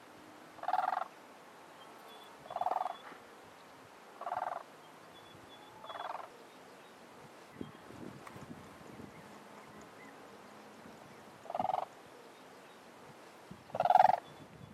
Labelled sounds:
Blue Crane (Grus paradisea)
- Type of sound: flight call
- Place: Mount Fletcher, Drakensberg District, Eastern Cape, South Africa
- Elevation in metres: 2000
- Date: 2016-10-23 08:00
- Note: A pair of Blue Cranes calling while flying over cultivated lands at the bottom of Naude's Nek pass